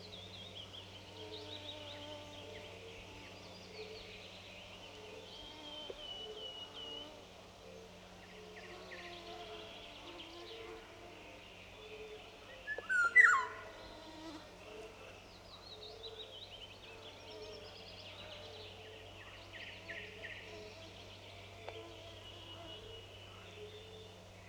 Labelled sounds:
Eurasian Golden Oriole (Oriolus oriolus)
- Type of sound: song